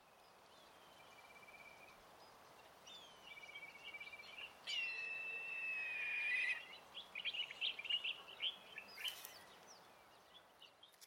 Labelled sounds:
Yellow-billed Kite (Milvus aegyptius)
- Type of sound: call
- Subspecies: parasitus
- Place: Technopôle, Dakar, Senegal
- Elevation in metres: 0
- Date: 2016-01-04 09:30